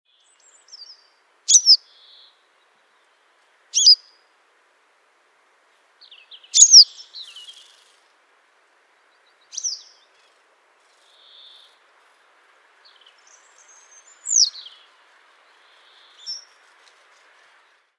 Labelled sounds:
Western Yellow Wagtail (Motacilla flava)
- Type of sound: alarm call, call
- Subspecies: thunbergi
- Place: Lierne, Trøndelag, Norway
- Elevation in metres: 400
- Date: 2020-06-19 19:10